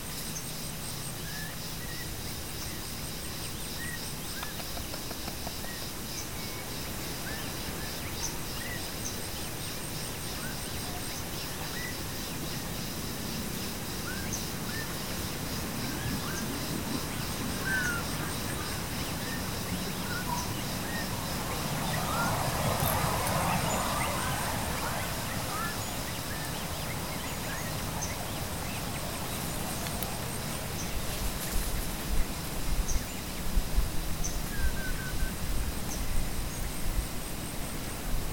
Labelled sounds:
Malayan Partridge (Arborophila campbelli)
- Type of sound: call